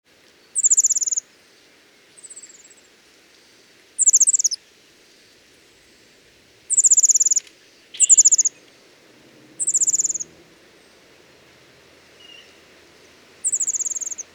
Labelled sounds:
Superb Fairywren (Malurus cyaneus)
- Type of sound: Alarm call
- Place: Brisbane Ranges NP, Melton, Victoria, Australia
- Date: 2011-12-20 18:09
- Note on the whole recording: Alarm from female with juvenils